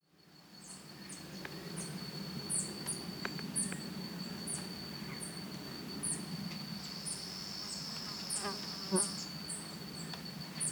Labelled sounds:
Golden Tanager (Tangara arthus)
- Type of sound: song
- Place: Antioquia, Municipio de Yarumal, Vereda Corcovado, carretera entre el Alto de Ventanas y el Cedro, Finca Villa Nueva., Colombia
- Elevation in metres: 2100
- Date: 2013-05-23 07:00
- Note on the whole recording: En dosel .Reference:OHMYA _0466